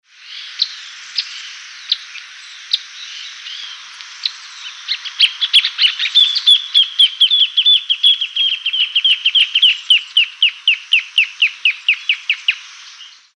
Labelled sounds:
Greater Thornbird (Phacellodomus ruber)
- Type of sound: song
- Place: Estancia San Juan Poriahu, Corrientes, Argentina
- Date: 1997-11-06